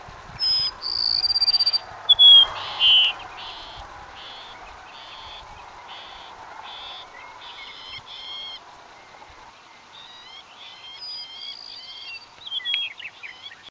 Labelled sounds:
Cassin's Sparrow (Peucaea cassinii)
- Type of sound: song
- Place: Zeniff Rd., Navajo County, Arizona, United States
- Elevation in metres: 1800
- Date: 2011-07-01 05:30
- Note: Same individual as XC256480 and XC256478. First record for Navajo County. Influx of this species was seen across northern Arizona that summer, much farther north of their usual range in the state